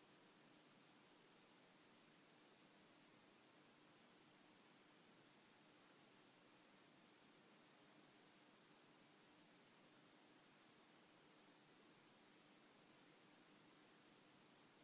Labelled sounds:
Common Redstart (Phoenicurus phoenicurus)
- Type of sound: call